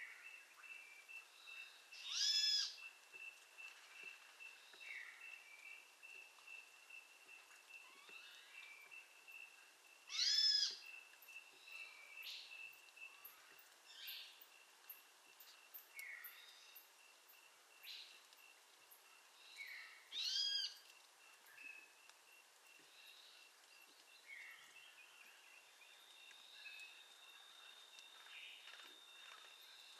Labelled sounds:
Orange-billed Nightingale-Thrush (Catharus aurantiirostris)